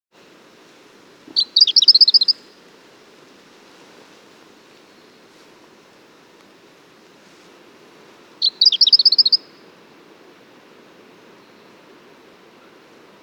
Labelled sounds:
Pink Robin (Petroica rodinogaster)
- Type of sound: song
- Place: Derwent Bridge, Walls of Jerusalem NP Tas, Australia
- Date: 2012-01-05 12:08